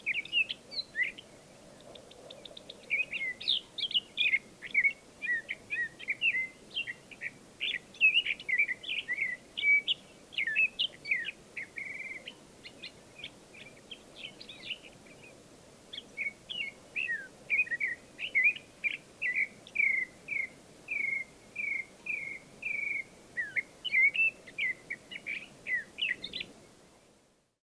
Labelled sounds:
Sage Thrasher (Oreoscoptes montanus)
- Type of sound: song